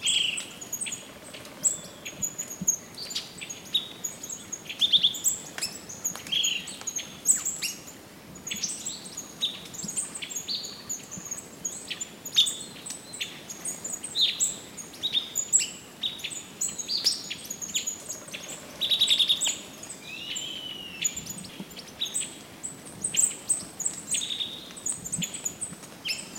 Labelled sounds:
Thick-billed Euphonia (Euphonia laniirostris)